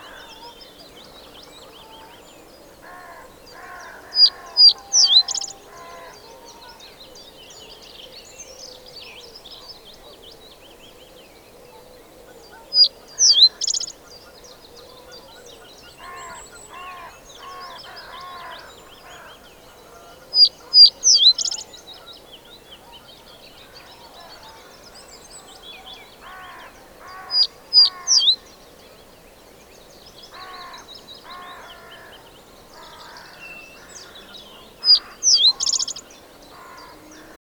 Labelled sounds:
Common Reed Bunting (Emberiza schoeniclus)
- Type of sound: song